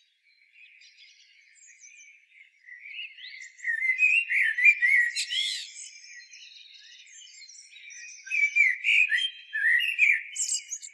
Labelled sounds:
Common Blackbird (Turdus merula)
- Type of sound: song